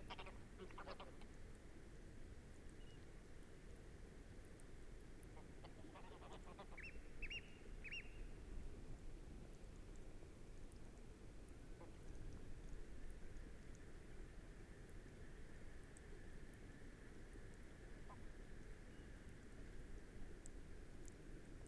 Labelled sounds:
Greylag Goose (Anser anser)
- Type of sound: call